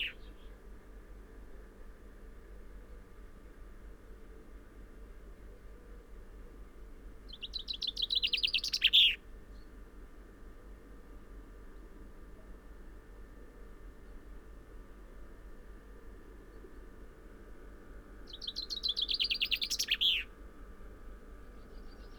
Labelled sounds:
Common Chaffinch (Fringilla coelebs)